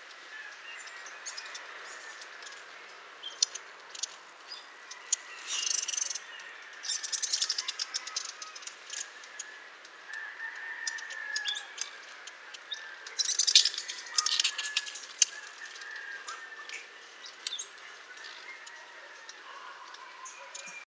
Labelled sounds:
Violet-crowned Hummingbird (Leucolia violiceps)